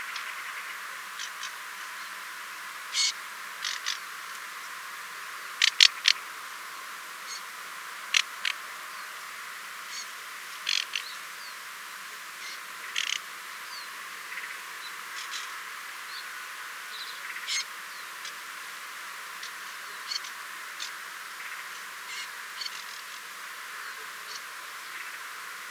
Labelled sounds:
Sedge Warbler (Acrocephalus schoenobaenus)